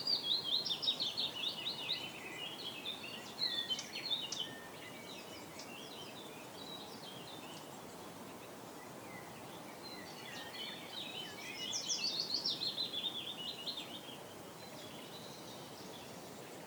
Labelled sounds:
Willow Warbler (Phylloscopus trochilus)
- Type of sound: song